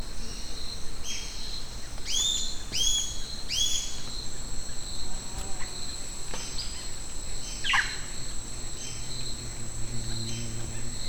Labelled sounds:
Zimmer's Flatbill (Tolmomyias assimilis)
- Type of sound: song
- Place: Los Indios, Pando, BO, Bolivia
- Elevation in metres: 150
- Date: 2005-10-12 08:27
- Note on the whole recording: track T179. Habitat: Tall riverine forest. Weather: Clear, humid. Perch height: 10m. Distance to observer: 20m. Id-ed by: Sight. Sex of main vocalizer: ?. Number vocalizing: 1